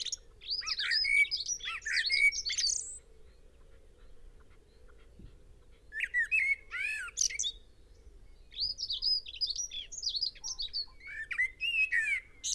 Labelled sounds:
Common Blackbird (Turdus merula)